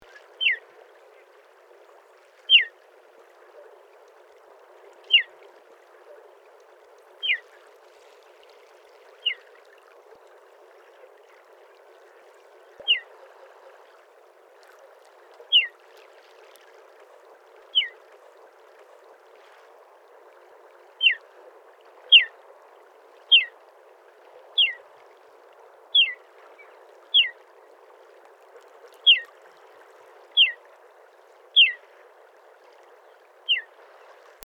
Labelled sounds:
Titicaca Grebe (Rollandia microptera)
- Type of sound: call
- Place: Chucuita, Lake Titicaca, Puno, Peru
- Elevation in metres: 3850
- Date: 2009-11-04 10:00
- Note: the most commonly heard call type from the species; these calls given by a single bird swimming away from the boat as we approached